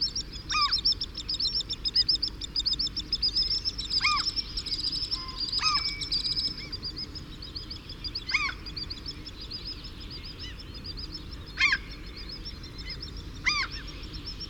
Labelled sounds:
Common Gull (Larus canus)